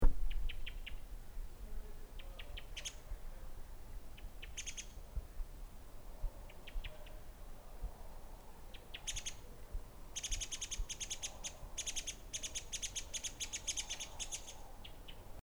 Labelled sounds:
Song Thrush (Turdus philomelos)
- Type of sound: alarm call
- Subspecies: clarkei
- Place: Great Britain (near North Luffenham), Rutland, England, United Kingdom
- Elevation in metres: 90
- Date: 2021-07-16 21:30